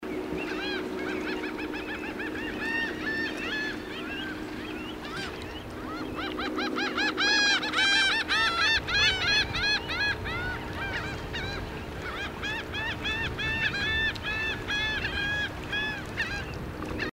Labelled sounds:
Laughing Gull (Leucophaeus atricilla)
- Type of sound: call
- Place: Anclote Gulf Park, Holiday, Pasco, Florida, United States
- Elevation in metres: 0
- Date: 2013-04-02 08:00